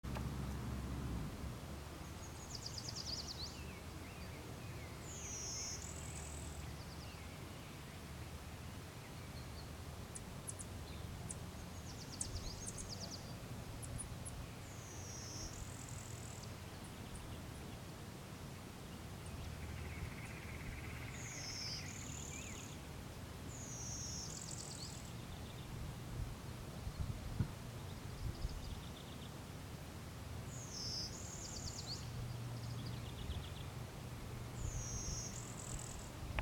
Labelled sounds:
Blue-winged Warbler (Vermivora cyanoptera)
- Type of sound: song
- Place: Heald Street Orchard, Pepperell, Middlesex County, Massachusetts, United States
- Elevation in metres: 130
- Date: 2018-05-09 13:30
- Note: Very abundant at this site, two individuals about 25 feet apart singing in this recording. Shrubby thicket orchard habitat